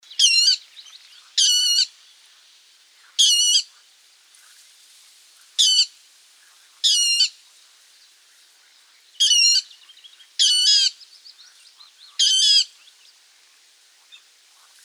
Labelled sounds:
Water Rail (Rallus aquaticus)
- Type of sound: alarm call, call
- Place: Haaksbergen, Haaksbergen, Overijssel, Netherlands
- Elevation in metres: 40
- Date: 2013-06-03 12:45
- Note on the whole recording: Bird was very very close between the bushes. Didn't see it